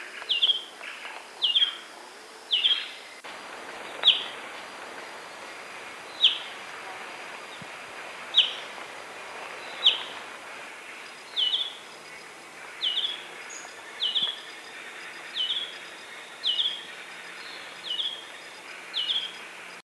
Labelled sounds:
Guianan Tyrannulet (Zimmerius acer)